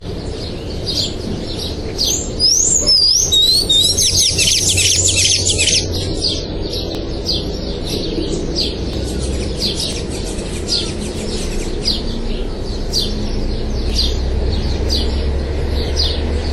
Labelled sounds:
Sayaca Tanager (Thraupis sayaca)
- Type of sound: song
- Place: Salto, Salto, Uruguay
- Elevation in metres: 40
- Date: 2010-11-18 06:00